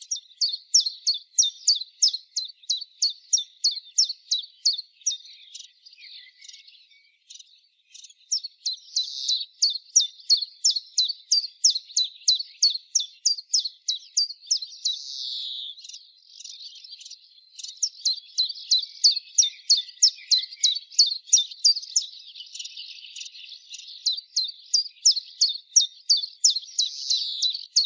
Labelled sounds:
Common Chiffchaff (Phylloscopus collybita)
- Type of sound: song